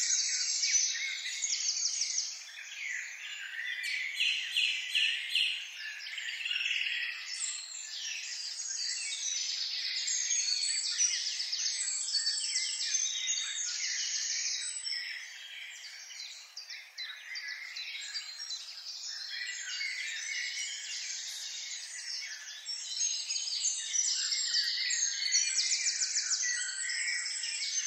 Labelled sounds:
Common Blackbird (Turdus merula)
- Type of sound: song